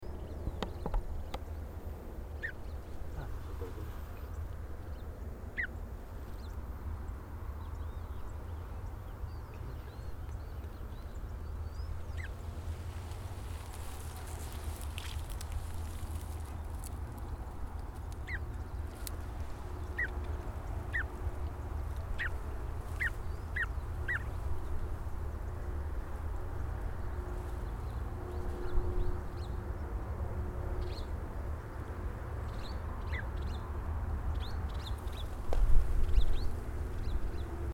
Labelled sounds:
Dot-winged Crake (Laterallus spiloptera)
- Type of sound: call
- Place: Rio Luján (Reserva Otamendi), Campana, Prov. Buenos Aires, Argentina
- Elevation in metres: 18
- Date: 2010-10-15 10:30
- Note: RPB. Seen